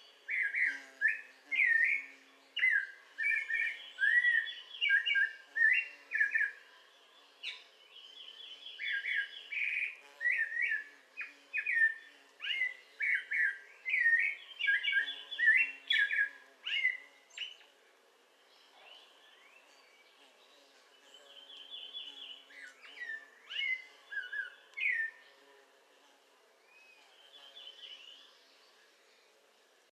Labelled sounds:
White-throated Thrush (Turdus assimilis)
- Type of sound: song